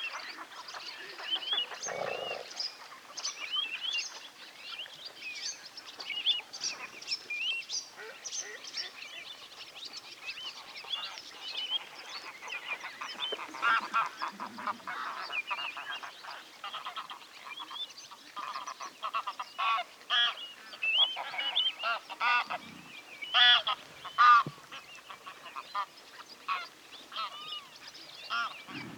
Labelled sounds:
Pacific Golden Plover (Pluvialis fulva)
- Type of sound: flight call